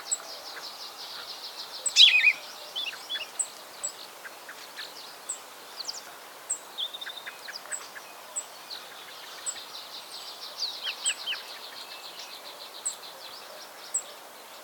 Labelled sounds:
Common Chaffinch (Fringilla coelebs)
- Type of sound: call